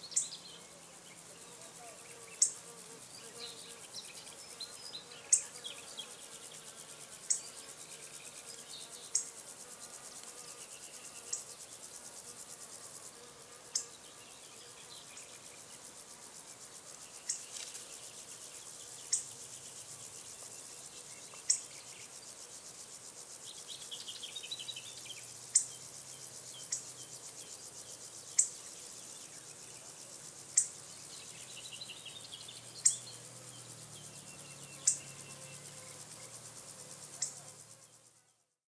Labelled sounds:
Hawfinch (Coccothraustes coccothraustes)
- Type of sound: call